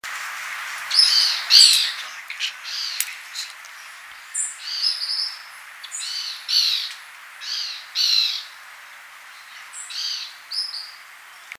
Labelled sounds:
Dusky Antbird (Cercomacroides tyrannina)
- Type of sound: call
- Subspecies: tyrannina
- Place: Parque Metropolitano, Panama
- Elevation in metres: 100
- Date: 2010-04-10